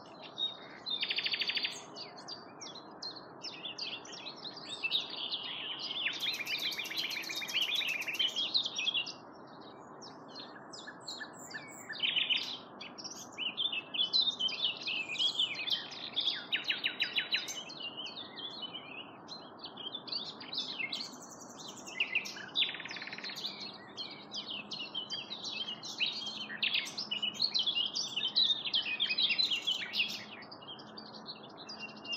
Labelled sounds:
Common Nightingale (Luscinia megarhynchos)
- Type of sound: song